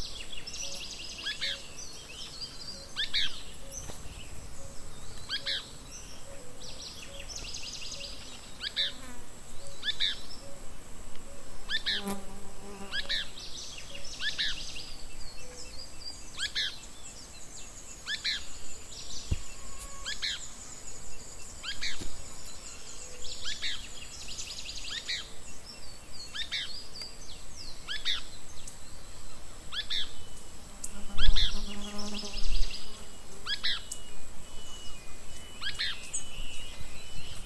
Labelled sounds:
Pale-breasted Spinetail (Synallaxis albescens)
- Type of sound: song